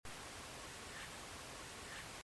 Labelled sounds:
Common Snipe (Gallinago gallinago)
- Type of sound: flight call
- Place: saldipoand amreli gujarat india, India
- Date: 2011-11-07